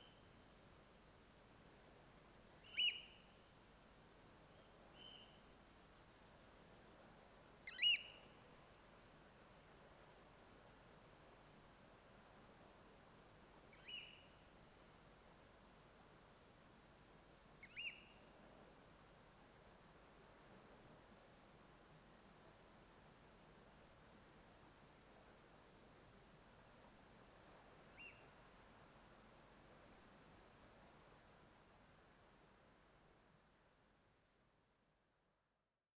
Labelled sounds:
Eurasian Oystercatcher (Haematopus ostralegus)